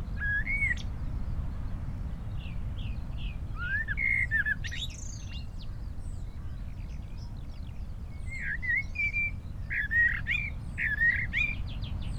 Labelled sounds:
Common Blackbird (Turdus merula)
- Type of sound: song